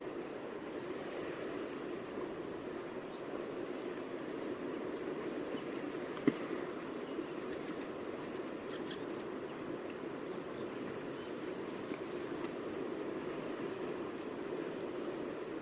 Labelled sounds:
Long-tailed Tit (Aegithalos caudatus)
- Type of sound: call
- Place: Landsort, Sweden
- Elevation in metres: 60
- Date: 2012-10-22
- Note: A flock of 26 birds high overhead, migrating southwest over the Baltic sea